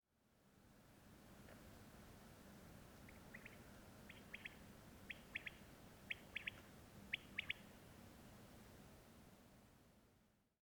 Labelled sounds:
Common Quail (Coturnix coturnix)
- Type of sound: nocturnal flight call, song
- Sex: male
- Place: Tychy Hetmańska (near Tychy), Tychy, śląskie, Poland
- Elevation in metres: 260
- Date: 2022-05-26 01:37
- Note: Nocturnal recording in the city, ZOOM H1n